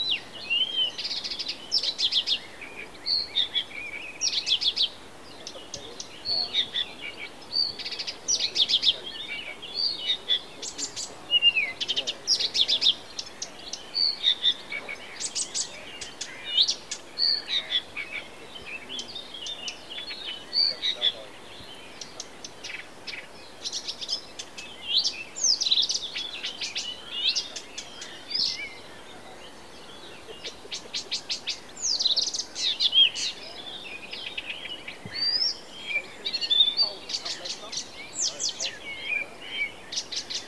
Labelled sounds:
Blyth's Reed Warbler (Acrocephalus dumetorum)